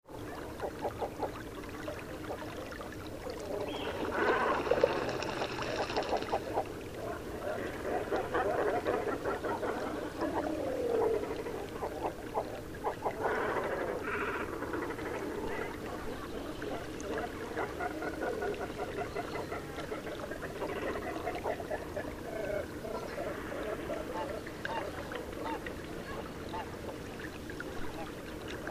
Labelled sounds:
Great Cormorant (Phalacrocorax carbo)
- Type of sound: call
- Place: Hammarsudden, Brevik, Västergötland, Sweden
- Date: 2007-04-15
- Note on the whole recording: Calls from a colony, recorded on a distance of 850 m. Increased soundlevel